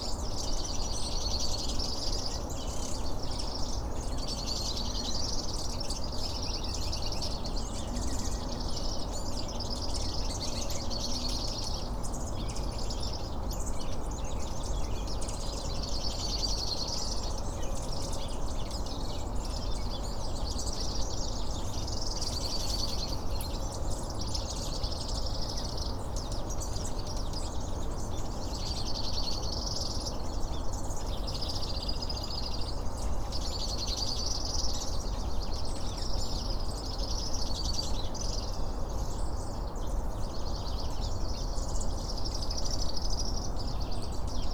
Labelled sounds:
Dark-eyed Junco (Junco hyemalis)
- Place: Fort Snelling Unorganized Territory (near Minneapolis), Hennepin County, Minnesota, United States
- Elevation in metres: 260
- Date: 2021-03-22 10:00